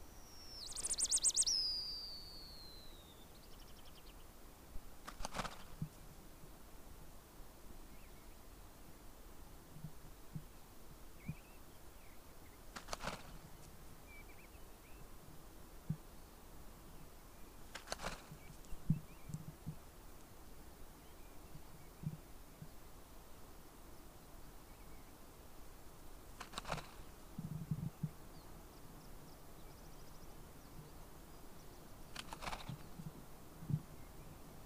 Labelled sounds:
Caucasian Grouse (Lyrurus mlokosiewiczi)